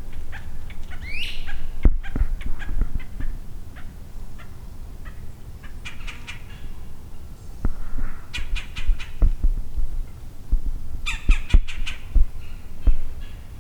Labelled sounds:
Red-bellied Woodpecker (Melanerpes carolinus)